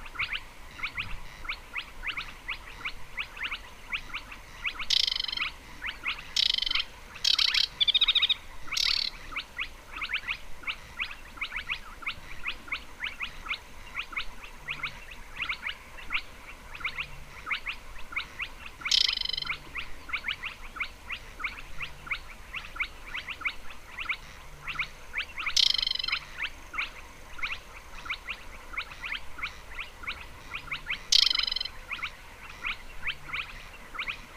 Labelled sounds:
Aquatic Warbler (Acrocephalus paludicola)
- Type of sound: night song